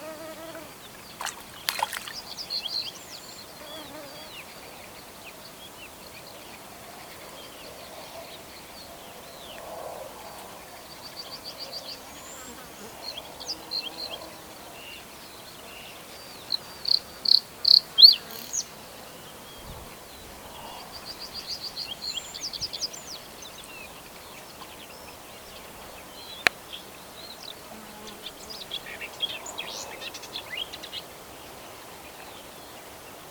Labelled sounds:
Common Whitethroat (Curruca communis)
- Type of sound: song